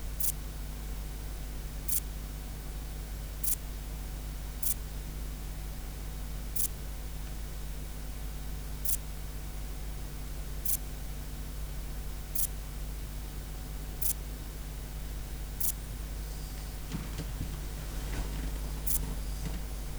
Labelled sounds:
Maquis Bush-cricket (Rhacocleis silvestrii)
- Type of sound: calling song